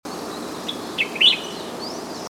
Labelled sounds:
Common Bulbul (Pycnonotus barbatus)
- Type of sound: call
- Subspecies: barbatus
- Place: Tarifa, Cádiz, Andalucía, Spain
- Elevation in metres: 20
- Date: 2017-03-08 09:30